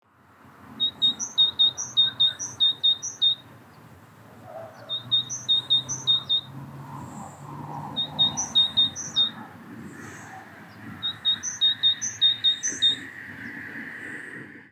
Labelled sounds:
Great Tit (Parus major)
- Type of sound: song
- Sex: male
- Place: Santiago (near Tavira), Tavira, Faro, Portugal
- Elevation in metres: 30
- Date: 2021-03-15 16:20
- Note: Recorder: Samsung Galaxy A12 / RecForge II Editing: Audacity (High-pass filter 250Hz/6dB, sound normalized to -3dB)